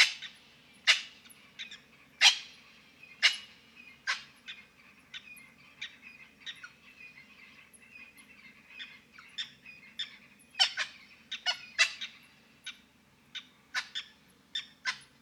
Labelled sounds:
Natal Spurfowl (Pternistis natalensis)
- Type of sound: call